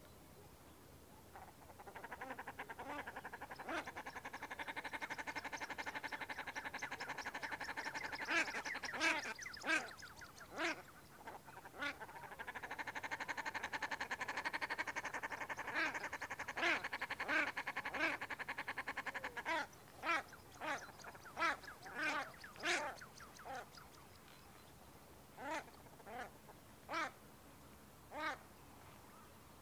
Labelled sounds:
Common Shelduck (Tadorna tadorna)
- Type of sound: call
- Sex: female, male
- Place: Le Teich, Gironde, Aquitaine, France
- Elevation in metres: 0
- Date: 2014-02-19 11:00